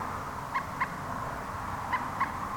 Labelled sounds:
Common Moorhen (Gallinula chloropus)
- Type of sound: nocturnal flight call
- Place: Arrondissement de Poitiers (near Liniers), Vienne, Nouvelle-Aquitaine, France
- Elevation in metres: 130
- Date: 2022-03-02 05:00